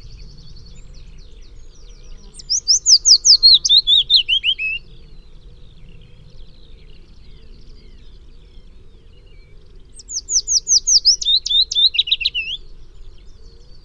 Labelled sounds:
Willow Warbler (Phylloscopus trochilus)
- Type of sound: song